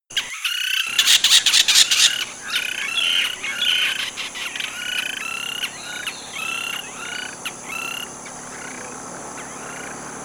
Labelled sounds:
Collared Kingfisher (Todiramphus chloris)
- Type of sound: song
- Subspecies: davisoni
- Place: Diglipur town_north_Andaman_india, India
- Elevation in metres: 10
- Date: 2022-03-16 05:03